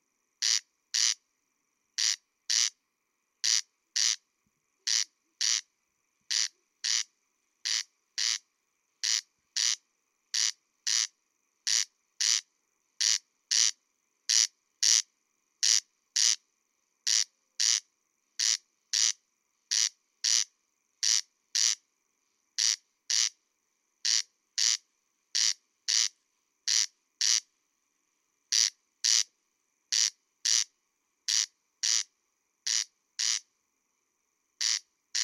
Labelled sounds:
Corn Crake (Crex crex)
- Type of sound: song